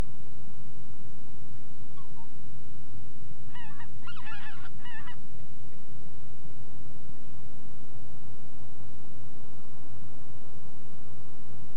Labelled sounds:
Greater White-fronted Goose (Anser albifrons)
- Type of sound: nocturnal flight call
- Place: Carne, Wexford, County Wexford, Ireland
- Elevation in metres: 0
- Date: 2022-12-11 02:00